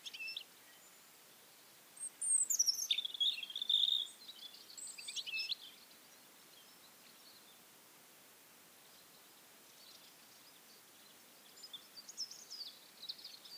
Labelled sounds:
European Robin (Erithacus rubecula)